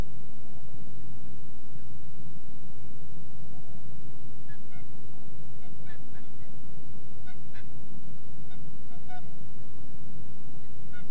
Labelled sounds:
Whooper Swan (Cygnus cygnus)
- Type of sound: nocturnal flight call
- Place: Carne, Wexford, County Wexford, Ireland
- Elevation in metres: 0
- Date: 2022-12-11 02:00